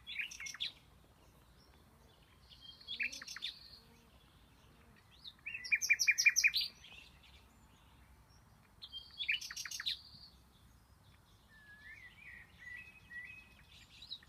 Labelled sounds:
Common Nightingale (Luscinia megarhynchos)
- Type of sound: song